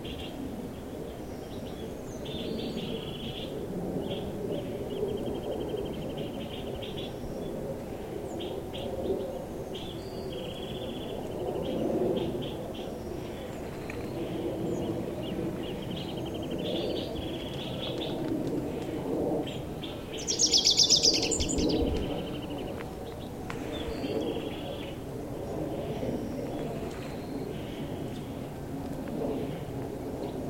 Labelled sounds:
Rufous-crowned Sparrow (Aimophila ruficeps)
- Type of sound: song